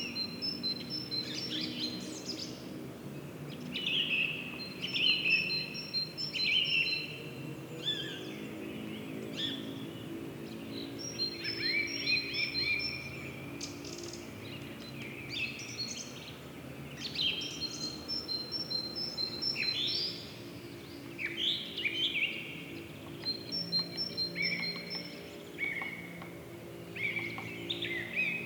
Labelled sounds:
Song Thrush (Turdus philomelos)
- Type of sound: song